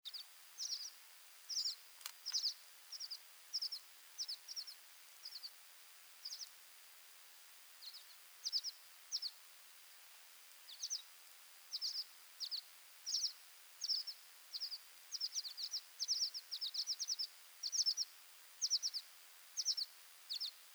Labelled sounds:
Violet-green Swallow (Tachycineta thalassina)
- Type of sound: call
- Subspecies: thalassina
- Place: San Telmo, Baja California, Mexico
- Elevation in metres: 200
- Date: 2012-08-18 19:10
- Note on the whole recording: calls of family group in flight